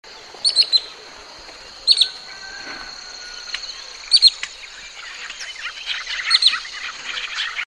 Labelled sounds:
Wood Sandpiper (Tringa glareola)
- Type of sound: flight call
- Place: wetland NE of Lk Mburo NP, Uganda
- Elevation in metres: 1335
- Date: 2015-09-12 07:15